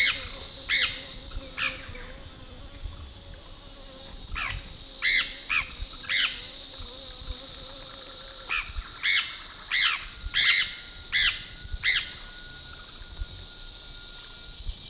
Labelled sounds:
Crimson-bellied Parakeet (Pyrrhura perlata)
- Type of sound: call